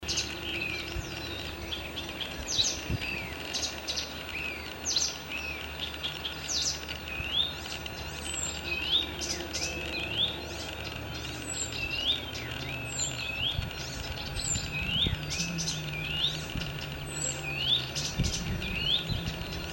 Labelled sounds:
Blyth's Reed Warbler (Acrocephalus dumetorum)
- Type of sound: song
- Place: Mörbylånga, Kalmar County, Sweden
- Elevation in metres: 10
- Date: 2014-05-30 07:30
- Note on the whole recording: Very active bird that was quite easy to see. Sang by the road in Näsby at south east Öland. Sound extracted from video